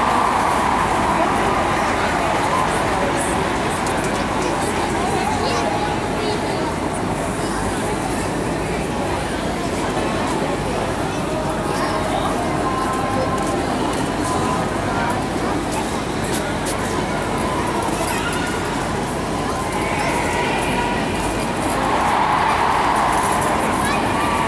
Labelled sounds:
Silver Gull (Chroicocephalus novaehollandiae)
- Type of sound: call